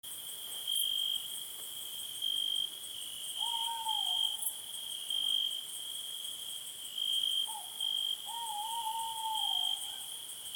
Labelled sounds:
Tawny Owl (Strix aluco)
- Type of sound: song
- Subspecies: willkonskii
- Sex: male
- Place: Abchasia, Pizunda, Georgia
- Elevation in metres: 80
- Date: 2014-08-20 21:30